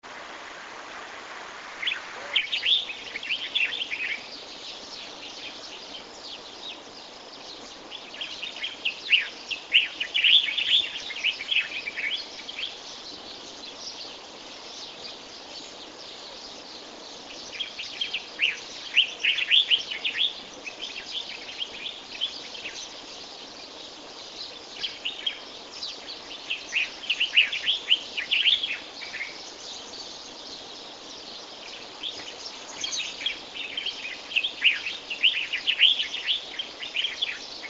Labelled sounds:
Common Bulbul (Pycnonotus barbatus)
- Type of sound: song
- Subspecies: barbatus
- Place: Marakesh, Morocco
- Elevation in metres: 100
- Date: 2008-09-12
- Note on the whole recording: Several birds singing together. Common around our hotel in Marakesh